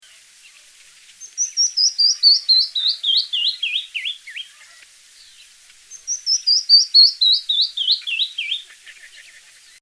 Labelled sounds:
Canyon Wren (Catherpes mexicanus)
- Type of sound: song
- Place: San Miguel Amatlán, San Miguel Amatlán, Oaxaca, Mexico
- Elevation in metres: 2000
- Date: 2017-03-16 14:00
- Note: Microphone/recorder: Shure VP83F Hey all, first upload here. I shortened the interval between calls. The actual interval was about 15 seconds. It was recorded near a complex of cabins near a cliff. Trees were sparsely distributed, mixed evergreens and fruit trees with open meadow. So question, does XC have the capability to do searches on sonograms, one that would return similar sounding clips? Thanks! Thanks to Tayler Brooks for the ID!